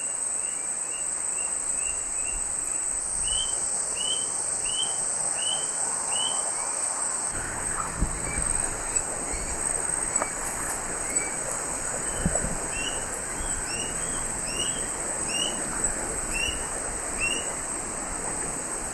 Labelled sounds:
Moluccan Cuckoo (Cacomantis aeruginosus)
- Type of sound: song